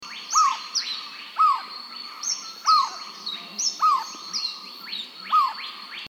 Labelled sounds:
Glittering Kingfisher (Caridonax fulgidus)
- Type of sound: song
- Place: Kisol, Flores, Indonesia
- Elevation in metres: 160
- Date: 2012-08-13 06:00
- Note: Calling briefly at dawn - this is not the full song